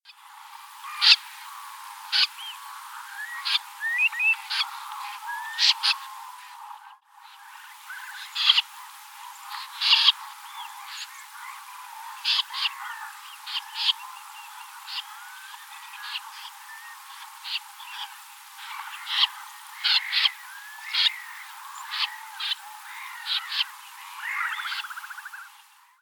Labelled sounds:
Common Snipe (Gallinago gallinago)
- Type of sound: flight call
- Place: Helmsand, Elpersbüttel, Dithmarschen, Germany
- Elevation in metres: 0
- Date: 2012-08-12
- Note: At the shore of the wadden sea